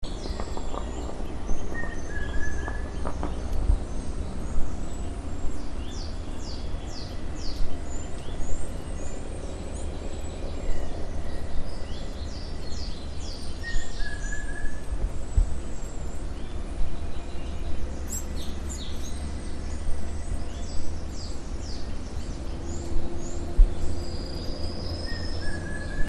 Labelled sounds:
Bay Antpitta (Grallaria capitalis)
- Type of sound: song
- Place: Carpish Tunnel, near Huanuco, Peru
- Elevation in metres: 2000
- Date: 2013-06-26 6:36